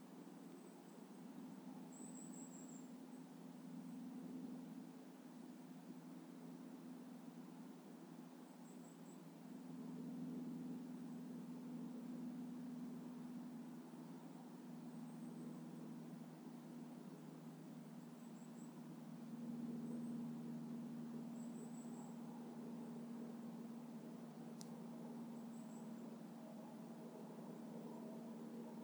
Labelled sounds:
Goldcrest (Regulus regulus)
- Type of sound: call